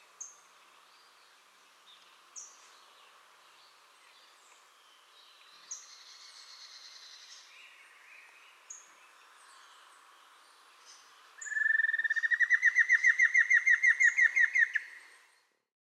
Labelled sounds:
Giant Antshrike (Batara cinerea)
- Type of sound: song